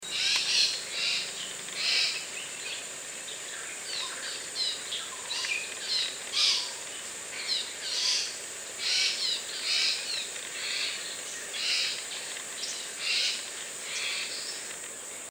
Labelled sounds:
Blue-winged Parakeet (Psittacula columboides)
- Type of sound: call
- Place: Mhadei Wildlife Sanctuary, North Goa, Goa, India
- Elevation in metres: 110
- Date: 2014-06-09 11:00
- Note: Was the recording modified significantly? No Habitat: Wet Evergreen forest, with plantations at some distance. Moderate human activity. Behaviour: A flock of 6 birds sitting atop a bamboo grove. Recording done while it was raining. Some of them were puffed up